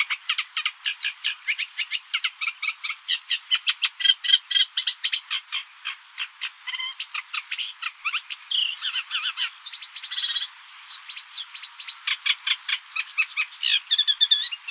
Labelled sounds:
Eurasian Reed Warbler (Acrocephalus scirpaceus)
- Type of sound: song